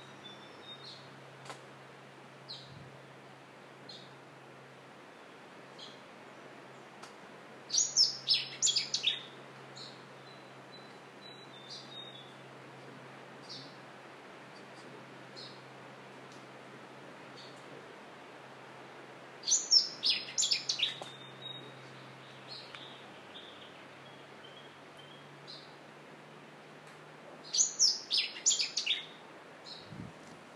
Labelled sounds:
Lemon-bellied Flyrobin (Microeca flavigaster)
- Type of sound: song